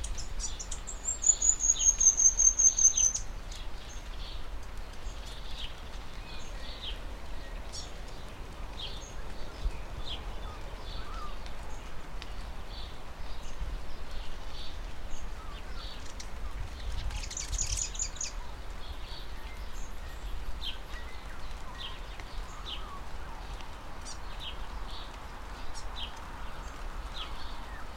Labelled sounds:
New Zealand Fantail (Rhipidura fuliginosa)